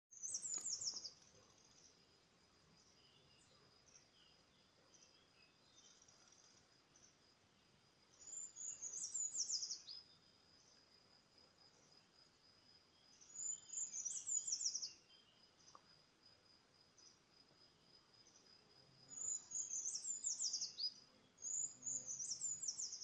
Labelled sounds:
Eurasian Treecreeper (Certhia familiaris)
- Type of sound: song
- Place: Pirot Muncipality (near Planinarski Dom), Pirotski Okrug, Serbia
- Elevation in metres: 1000
- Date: 2018-05-18 13:30